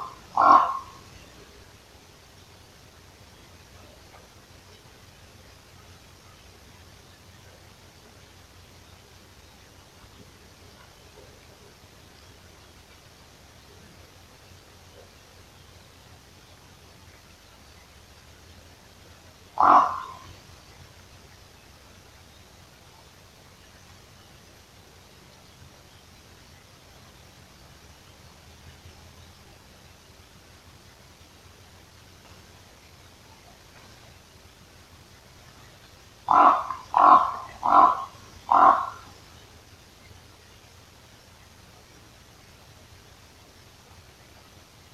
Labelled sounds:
Northern Raven (Corvus corax)